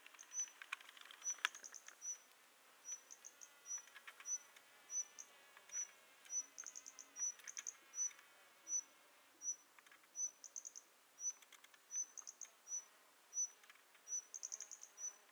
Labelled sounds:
Blue-capped Redstart (Phoenicurus coeruleocephala)
- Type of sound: call